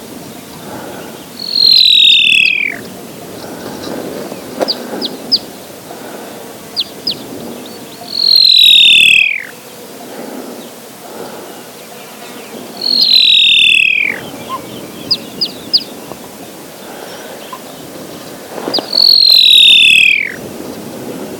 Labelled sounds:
African Rock Pipit (Anthus crenatus)
- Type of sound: call, song
- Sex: male
- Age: adult
- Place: Lundins Neck pass, Barkley East, Eastern Cape, South Africa
- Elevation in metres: 2000
- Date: 2013-11-12 08:00